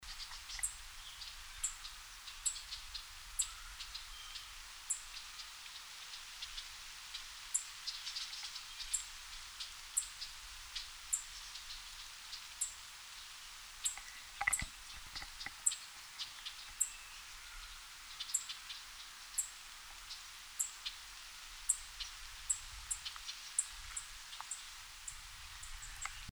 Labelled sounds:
Chipping Sparrow (Spizella passerina)
- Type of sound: call
- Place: Bald Mountain Park, South RA, Oakland County, MI, United States
- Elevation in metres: 280
- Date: 2016-07-22 19:00